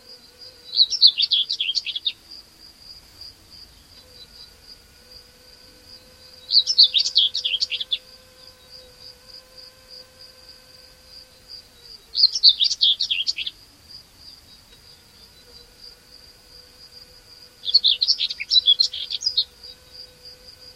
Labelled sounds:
Common Whitethroat (Curruca communis)
- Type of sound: song